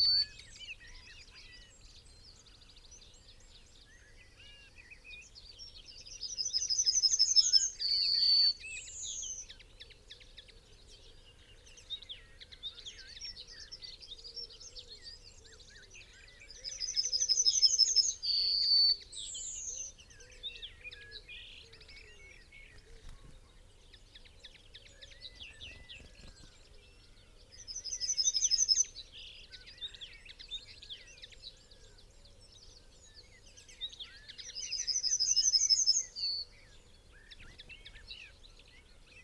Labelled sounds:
Yellowhammer (Emberiza citrinella)
- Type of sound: song